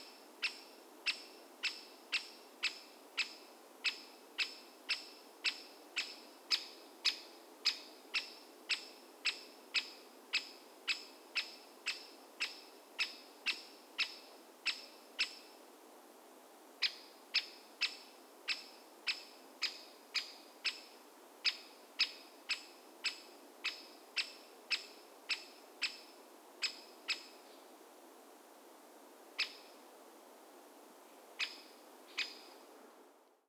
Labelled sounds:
Great Spotted Woodpecker (Dendrocopos major)
- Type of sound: call